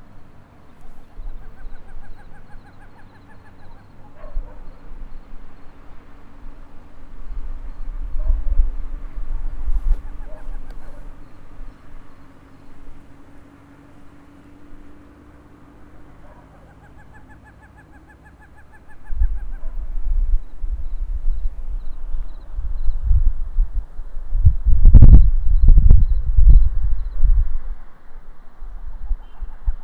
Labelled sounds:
Koepcke's Screech Owl (Megascops koepckeae)
- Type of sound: song